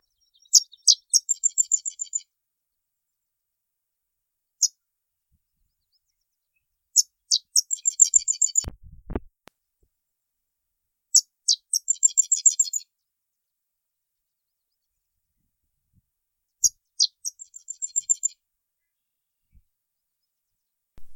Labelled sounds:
Sedge Wren (Cistothorus stellaris)
- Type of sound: song
- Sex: male
- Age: adult
- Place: Agassiz NWR, Minnesota, United States
- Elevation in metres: 340
- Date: 2018-05-24 13:00
- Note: Tascam DR-05 and Audacity